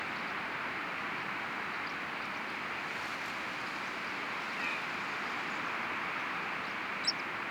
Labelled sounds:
European Rock Pipit (Anthus petrosus)
- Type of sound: call, social calls
- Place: Île-de-Sein, Finistère, Bretagne, France
- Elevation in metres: 0
- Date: 2019-10-09 09:00